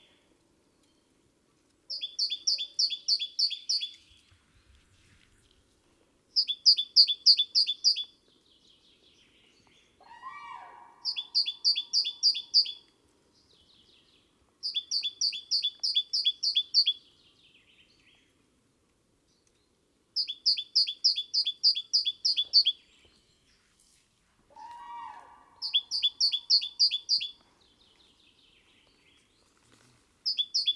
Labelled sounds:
Great Tit (Parus major)
- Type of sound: song